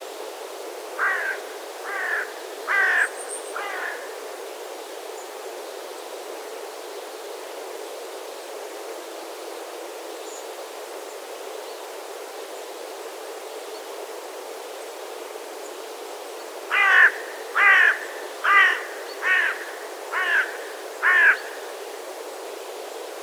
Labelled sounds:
Carrion Crow (Corvus corone)
- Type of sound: call
- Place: Germany Augsburg, Siebentischwald, Siebenbrunner Quellflur, Germany
- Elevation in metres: 500
- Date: 2012-12-06 08:00